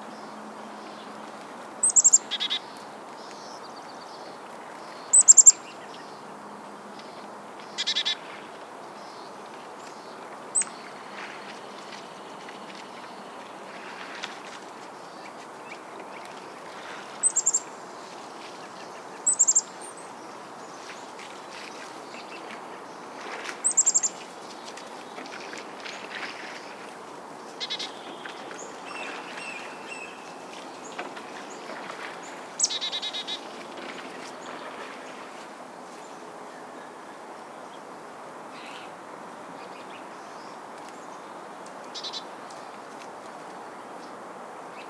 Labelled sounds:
Black-capped Chickadee (Poecile atricapillus)
- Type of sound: call